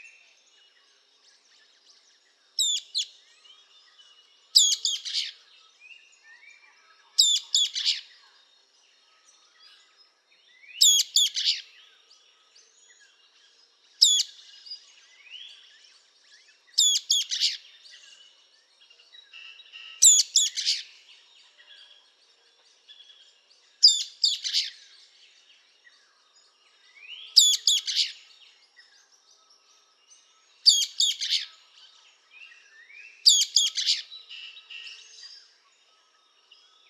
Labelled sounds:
Social Flycatcher (Myiozetetes similis)